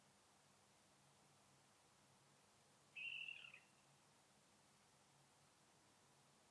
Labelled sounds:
Water Rail (Rallus aquaticus)
- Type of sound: flight call
- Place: Thetford, Norfolk, United Kingdom
- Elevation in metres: 10
- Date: 2017-03-11 00:00